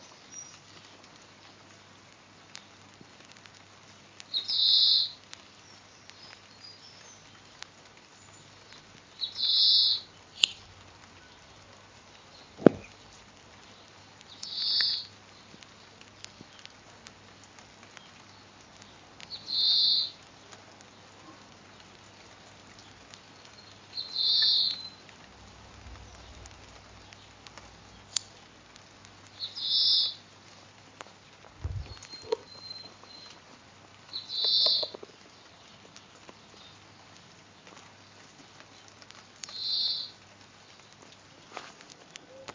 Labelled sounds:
European Greenfinch (Chloris chloris)
- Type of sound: song
- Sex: male
- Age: adult
- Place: COMINES-WARNETON, Comines, Jardin, HAINAUT, WALLONIE., Belgium
- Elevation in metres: 20
- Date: 2021-04-10 11:05